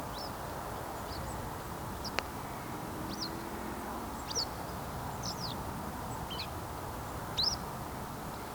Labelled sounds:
Western Yellow Wagtail (Motacilla flava)
- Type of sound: flight call, song
- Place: Davron, Yvelines, Île-de-France, France
- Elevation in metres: 110
- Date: 2021-08-25 06:00